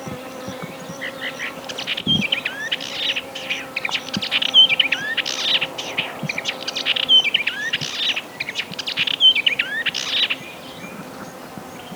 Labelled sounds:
Upcher's Warbler (Hippolais languida)
- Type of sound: song
- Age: adult
- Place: Türkoğlu, Kahramanmaraş, Turkey
- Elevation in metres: 500
- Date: 2023-05-09 15:00